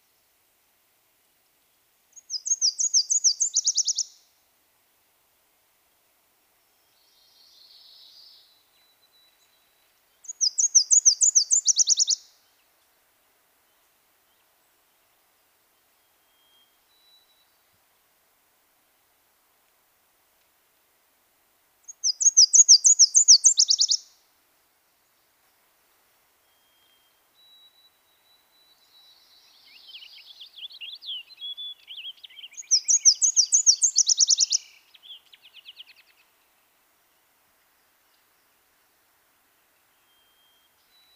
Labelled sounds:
Nashville Warbler (Leiothlypis ruficapilla)
- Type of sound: song